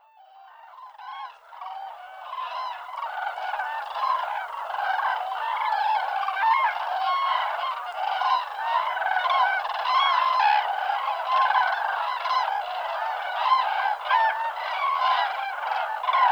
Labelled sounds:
Common Crane (Grus grus)
- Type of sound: call
- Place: Campuzan, Hautes-Pyrénées, Occitanie, France
- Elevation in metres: 260
- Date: 2020-01-01 23:04